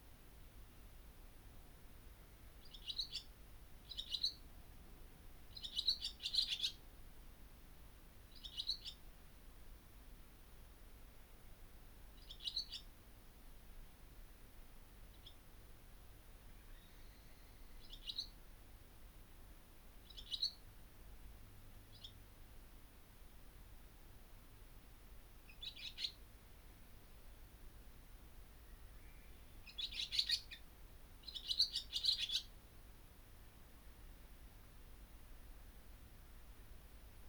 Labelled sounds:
Barn Swallow (Hirundo rustica)
- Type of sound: song
- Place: Ryedale District (near Helperthorpe), North Yorkshire, England, United Kingdom
- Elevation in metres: 80
- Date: 2017-06-01 03:40
- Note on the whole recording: Barn swallow song ... not filtered ... Olympus LS 14 integral mics ... background noise